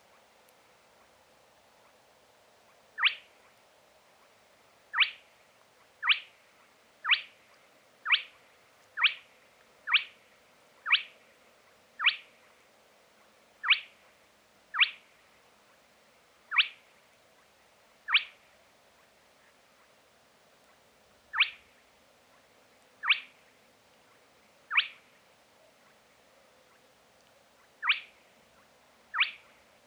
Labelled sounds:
Spotted Crake (Porzana porzana)
- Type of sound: song